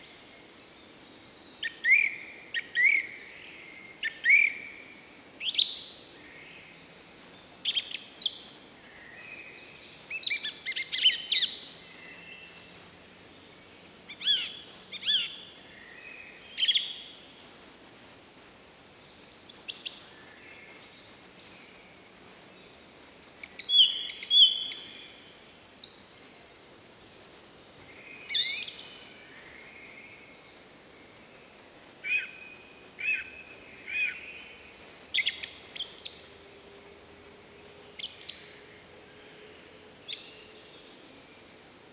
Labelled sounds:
Song Thrush (Turdus philomelos)
- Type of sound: song